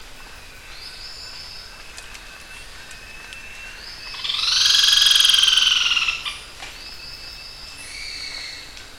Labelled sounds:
Plain-brown Woodcreeper (Dendrocincla fuliginosa)
- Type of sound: short rattle
- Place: Rio Cristalino Jungle Lodge, Mato Grosso, Brazil
- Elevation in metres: 200
- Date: 2005-07-21 06:15